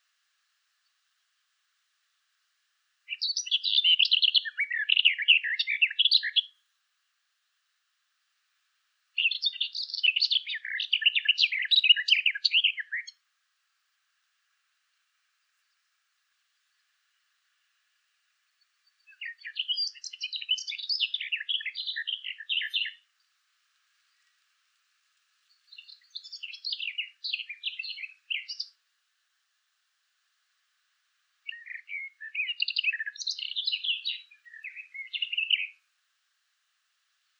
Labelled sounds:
Garden Warbler (Sylvia borin)
- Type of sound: song